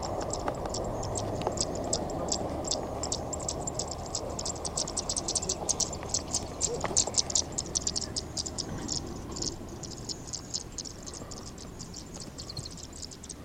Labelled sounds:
Madagascar Cisticola (Cisticola cherina)
- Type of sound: alarm call, call
- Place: Tulear plains, Madagascar
- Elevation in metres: 0
- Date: 2017-11-15 07:00
- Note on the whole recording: High intensity calling from several birds interacting here